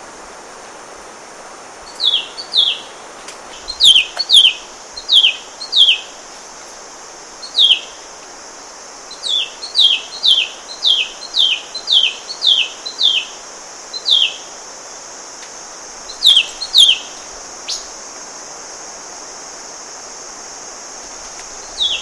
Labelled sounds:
Temminck's Babbler (Pellorneum pyrrogenys)
- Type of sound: song